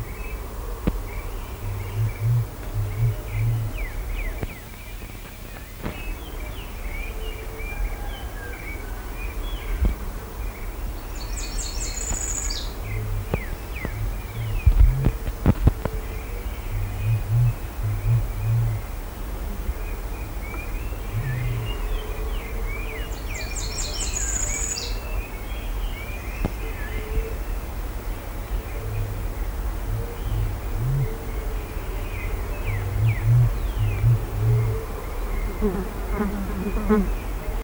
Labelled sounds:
Blue-billed Curassow (Crax alberti)
- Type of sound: song